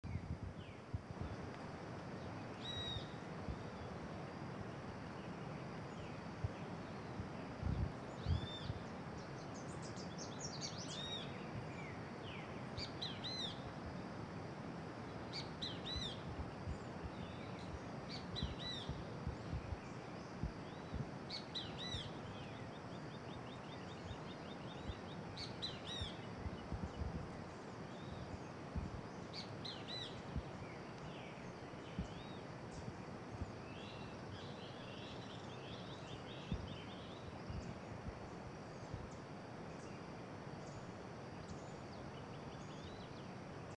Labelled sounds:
Great Kiskadee (Pitangus sulphuratus)
- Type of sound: song
- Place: Arbalaez (Cundinamarca), en la finca El Placer, Colombia
- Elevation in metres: 1950
- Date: 2005-11-18 07:17